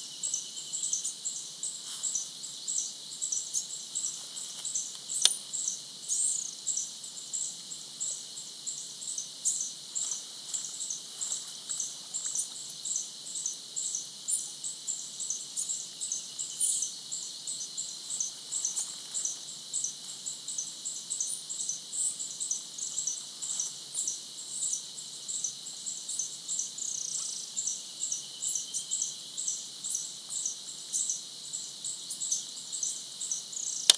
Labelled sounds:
Purple-crowned Plovercrest (Stephanoxis loddigesii)
- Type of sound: song